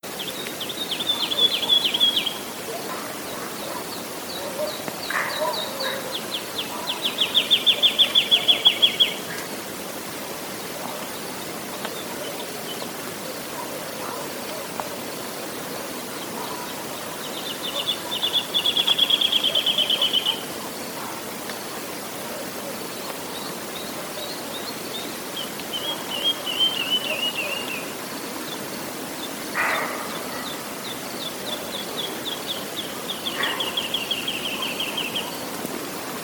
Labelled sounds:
Woodlark (Lullula arborea)
- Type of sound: song
- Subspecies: arborea
- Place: Kuligow, Mazowieckie region, Poland
- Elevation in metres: 60
- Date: 2009-06-17
- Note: bird singing at night, in the background barking of roe deers